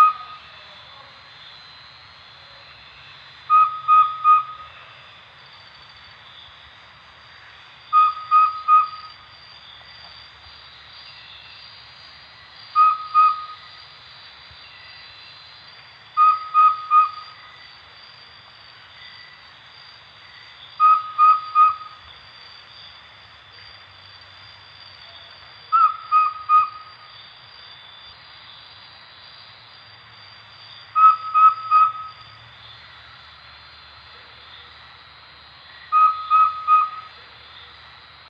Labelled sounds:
East Brazilian Pygmy Owl (Glaucidium minutissimum)
- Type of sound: song